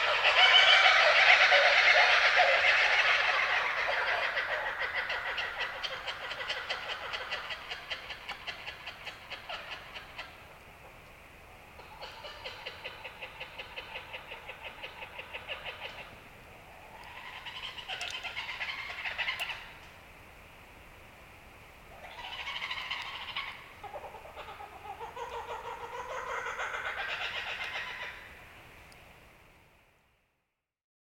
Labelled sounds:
Laughing Kookaburra (Dacelo novaeguineae)